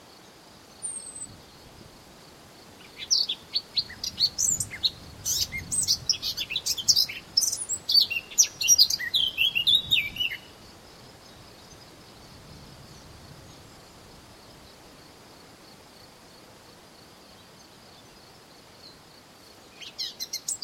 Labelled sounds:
Eurasian Blackcap (Sylvia atricapilla)
- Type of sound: song